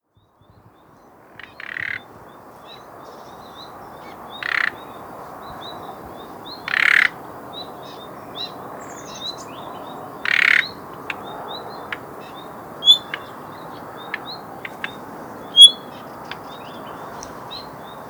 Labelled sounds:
Common Nightingale (Luscinia megarhynchos)
- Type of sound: call
- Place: Alt Empordà (near Castelló d'Empúries), Girona, Catalunya, Spain
- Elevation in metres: 0
- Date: 2019-08-16 07:47